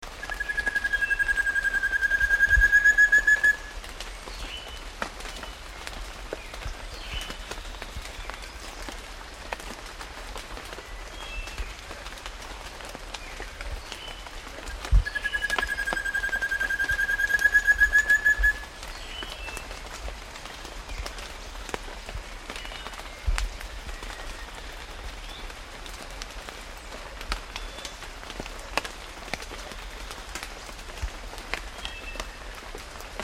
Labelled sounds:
Black-headed Antthrush (Formicarius nigricapillus)
- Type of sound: song
- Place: Ecuador Loma Alta, Guayas, Ecuador
- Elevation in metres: 250
- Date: 2006-08-10 8:00